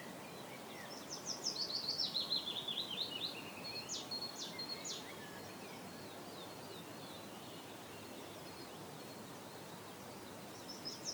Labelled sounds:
Willow Warbler (Phylloscopus trochilus)
- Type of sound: song